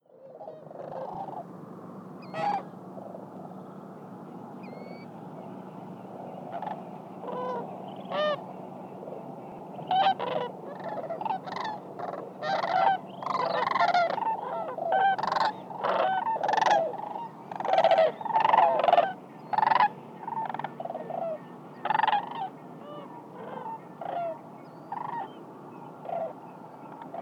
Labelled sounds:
Sandhill Crane (Antigone canadensis)
- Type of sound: call, flight call
- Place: Bosque del Apache NWR, United States
- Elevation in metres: 1400
- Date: 2017-11-03 6:51
- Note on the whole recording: I drove up just after sunrise as the large flock of Sandhill Cranes was flying off! But I managed to record the stragglers, about 15, as they took off. Recorded with Marantz PMD 661 and Sennheiser ME 62 with Roché 24-inch parabola